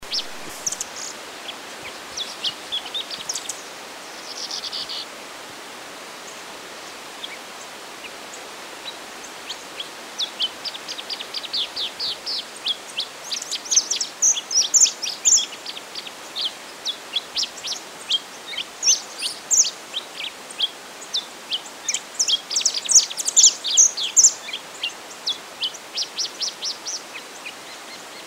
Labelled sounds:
Bright-rumped Yellow Finch (Sicalis uropigyalis)
- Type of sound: song
- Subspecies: uropigyalis
- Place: Yavi, Jujuy, Argentina
- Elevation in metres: 3500
- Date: 2009-03-11